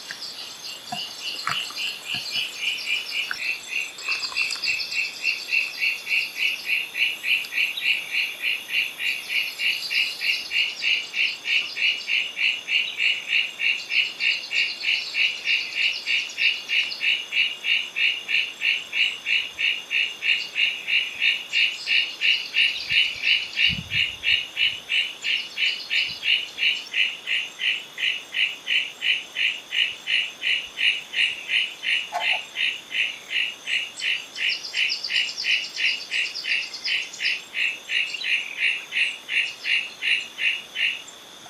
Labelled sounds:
Black-billed Scythebill (Campylorhamphus falcularius)
- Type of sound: song
- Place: Resende, Rio de Janeiro, Brazil
- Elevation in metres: 800
- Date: 2021-09-23 15:57